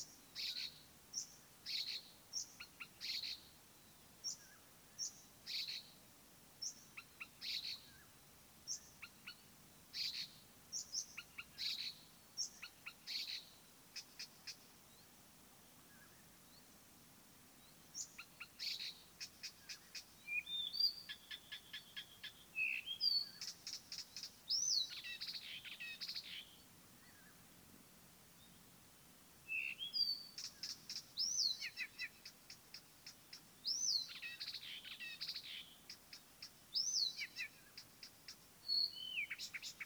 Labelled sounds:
Blyth's Reed Warbler (Acrocephalus dumetorum)
- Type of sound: song